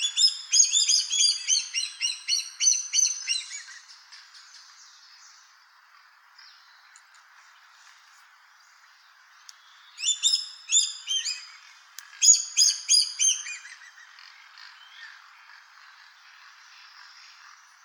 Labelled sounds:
Common Black Hawk (Buteogallus anthracinus)
- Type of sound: song